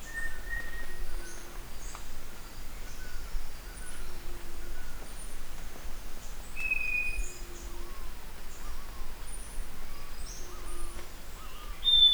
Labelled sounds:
Southern Nightingale-Wren (Microcerculus marginatus)
- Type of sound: song